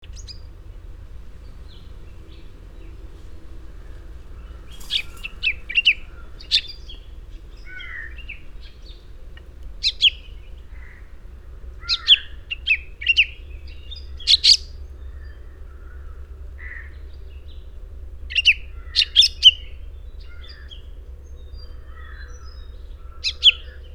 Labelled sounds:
Golden-fronted Leafbird (Chloropsis aurifrons)
- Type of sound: call
- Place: Paikul Village, Melauli, Goa, India
- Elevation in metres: 100
- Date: 2010-05-06 17:00